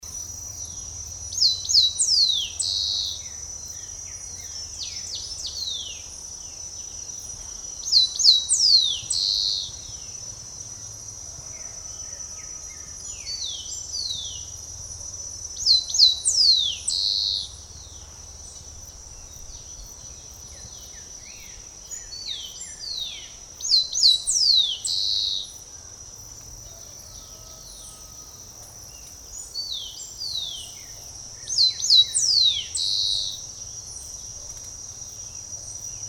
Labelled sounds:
Rufous-collared Sparrow (Zonotrichia capensis)
- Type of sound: song
- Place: Quindío: Finca El Ocaso, Salento, Colombia
- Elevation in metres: 1747
- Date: 2022-09-20 10:50